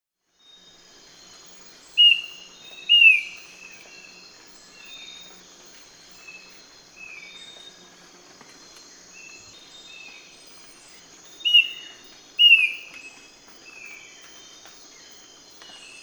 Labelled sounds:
Chestnut-backed Antbird (Poliocrania exsul)
- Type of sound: song
- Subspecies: maculifer
- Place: Playa de Oro, Esmeraldas, Ecuador
- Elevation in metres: 250
- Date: 2012-02-23 17:30